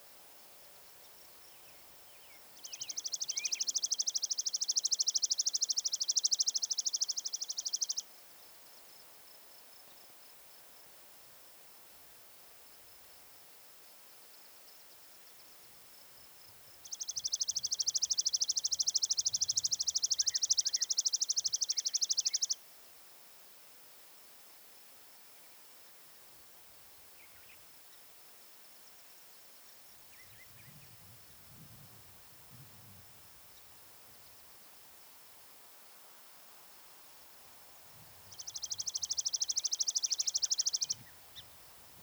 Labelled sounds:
Chipping Sparrow (Spizella passerina)
- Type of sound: song
- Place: Kawartha Lakes (near Kirkfield), Kawartha Lakes, Ontario, Canada
- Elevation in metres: 280
- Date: 2023-05-25 07:00